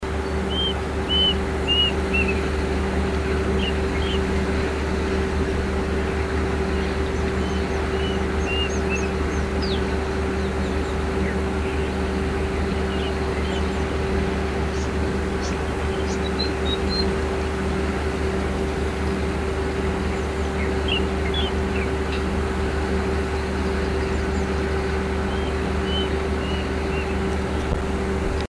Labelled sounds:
Plaintive Cuckoo (Cacomantis merulinus)
- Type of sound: song
- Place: Titop Island, Cat Hai District, Hai Phong, Vietnam
- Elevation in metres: 10
- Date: 2013-04-28 06:00